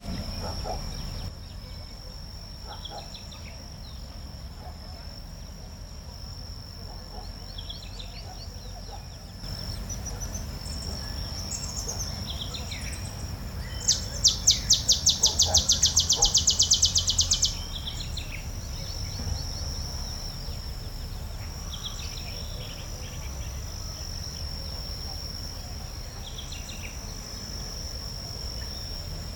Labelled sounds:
Olive Sparrow (Arremonops rufivirgatus)
- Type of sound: song
- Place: Laguna del Castillo, Xalapa, Ver., Mexico
- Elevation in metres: 1100
- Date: 2023-06-04 10:30
- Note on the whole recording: A bird singing from the top of a tree